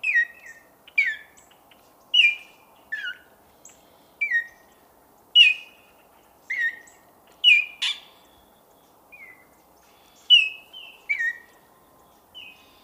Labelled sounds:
Altamira Oriole (Icterus gularis)
- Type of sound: call